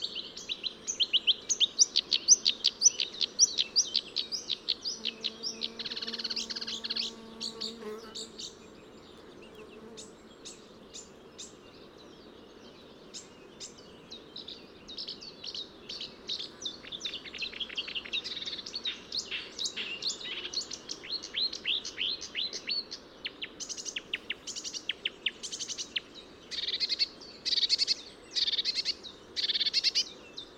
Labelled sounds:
Marsh Warbler (Acrocephalus palustris)
- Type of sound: song